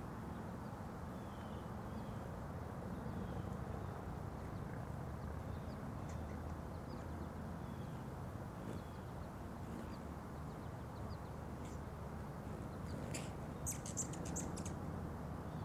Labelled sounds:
Rufous Hummingbird (Selasphorus rufus)
- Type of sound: call